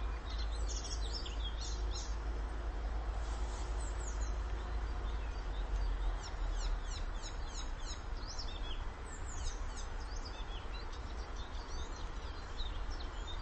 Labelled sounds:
Icterine Warbler (Hippolais icterina)
- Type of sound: song